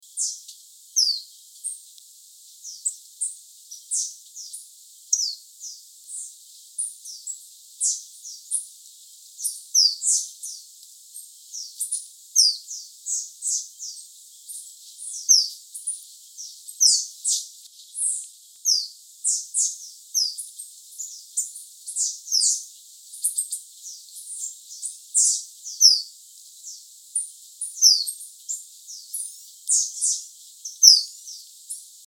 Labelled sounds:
Tacarcuna Bush Tanager (Chlorospingus tacarcunae)
- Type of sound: call
- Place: Panama Cerro Chucanti, Darien Province, Panama
- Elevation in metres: 1200
- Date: 2005-06-16